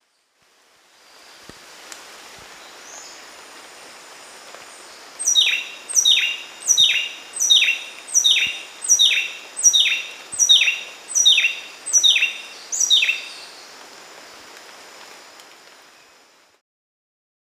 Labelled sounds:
Riverside Wren (Cantorchilus semibadius)
- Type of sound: song
- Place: Esquipulas, Quepos. Puntarenas, Costa Rica
- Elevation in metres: 260
- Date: 2018-10-13 08:00